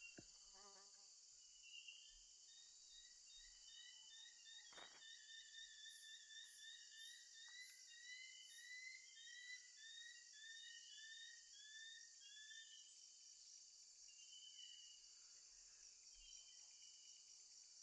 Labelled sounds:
Long-tailed Woodcreeper (Deconychura longicauda)
- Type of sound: song